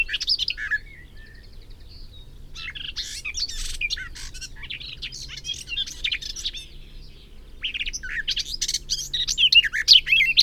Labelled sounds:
Garden Warbler (Sylvia borin)
- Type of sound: song
- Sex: male
- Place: Ryedale District (near Helperthorpe), North Yorkshire, England, United Kingdom
- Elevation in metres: 80
- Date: 2011-05-26 06:50